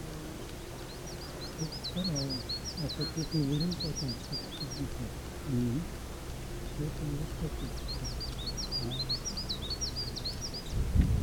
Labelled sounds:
Common Chiffchaff (Phylloscopus collybita)
- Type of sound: song